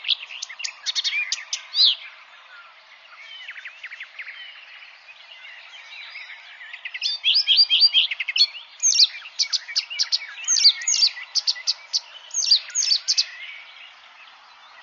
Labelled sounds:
Blyth's Reed Warbler (Acrocephalus dumetorum)